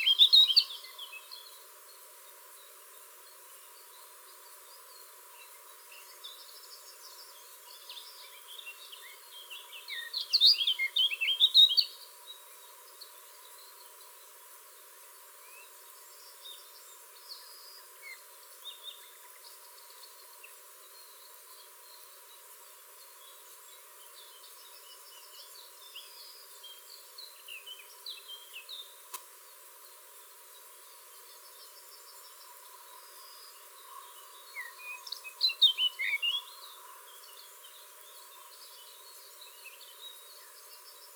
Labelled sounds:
Eurasian Blackcap (Sylvia atricapilla)
- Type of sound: song